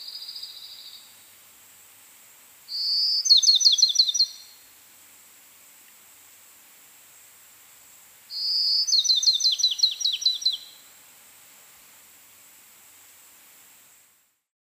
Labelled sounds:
Bachman's Sparrow (Peucaea aestivalis)
- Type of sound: song